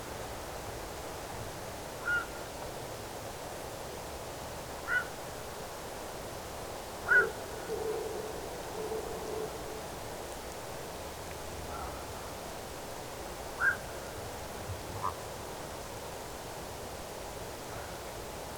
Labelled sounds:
Black-crowned Night Heron (Nycticorax nycticorax)
- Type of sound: nocturnal flight call